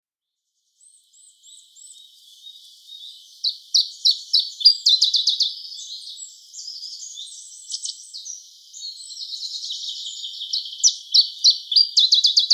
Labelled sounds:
Iberian Chiffchaff (Phylloscopus ibericus)
- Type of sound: song
- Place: De Lieberg, Netherlands
- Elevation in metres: 10
- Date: 2010-05-07 07:45